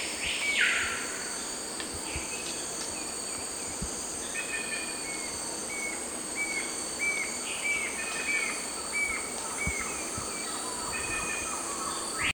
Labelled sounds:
Sclater's Antwren (Myrmotherula sclateri)
- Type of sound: song